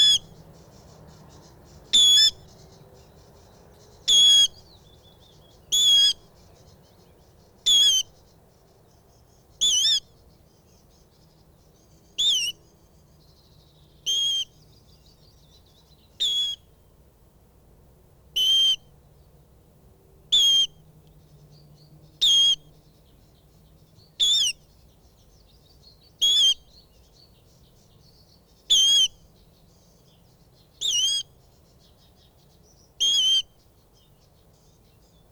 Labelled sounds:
Water Rail (Rallus aquaticus)